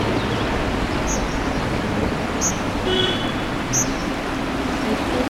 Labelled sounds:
Brown Dipper (Cinclus pallasii)
- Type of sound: flight call
- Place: Kheri Mansingh, Dehradun, Uttarakhand, India
- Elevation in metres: 800
- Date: 2019-04-15 08:00